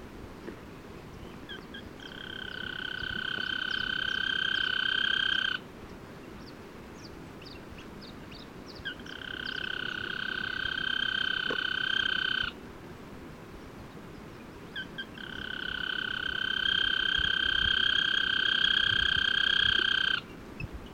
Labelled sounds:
Paramo Tapaculo (Scytalopus opacus)
- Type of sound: song